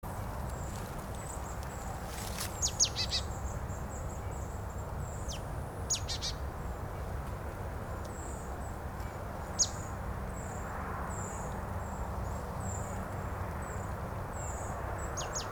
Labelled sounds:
Marsh Tit (Poecile palustris)
- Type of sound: call
- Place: Cheboksarskiy rayon, Chuvashia, Russian Federation
- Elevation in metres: 160
- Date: 2013-11-04 12:00